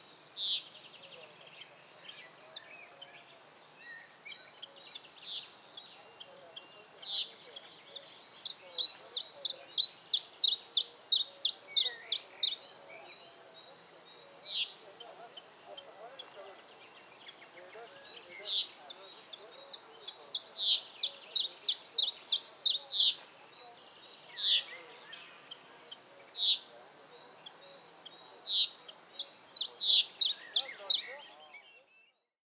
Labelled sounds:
Common Chiffchaff (Phylloscopus collybita)
- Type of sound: song